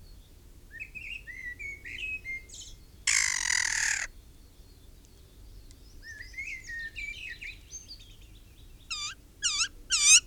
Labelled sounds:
Spotted Nutcracker (Nucifraga caryocatactes)
- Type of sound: song